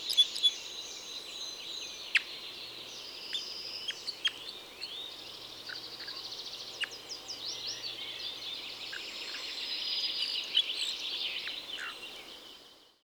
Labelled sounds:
Parrot Crossbill (Loxia pytyopsittacus)
- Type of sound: song